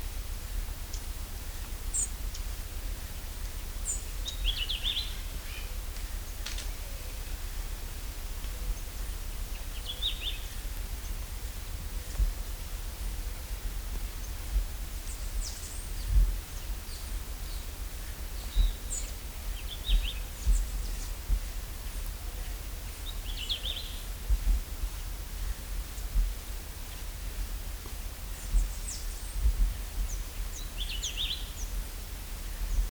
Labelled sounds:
Short-billed Honeycreeper (Cyanerpes nitidus)
- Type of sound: call